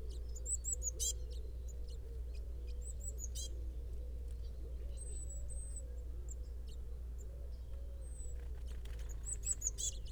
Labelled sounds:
Eurasian Blue Tit (Cyanistes caeruleus)